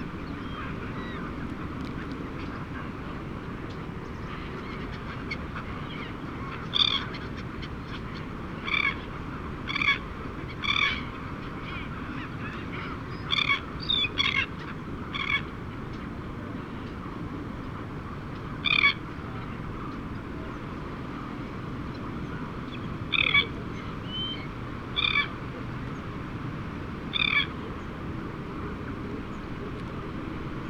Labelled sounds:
Greater Crested Tern (Thalasseus bergii)
- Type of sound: flight call